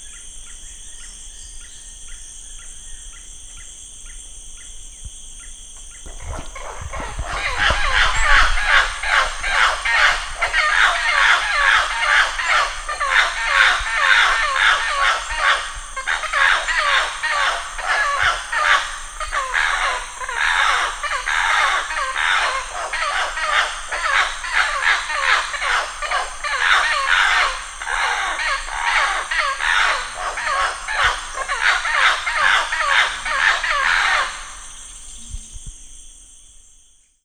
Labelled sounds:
Red-throated Caracara (Ibycter americanus)
- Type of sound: song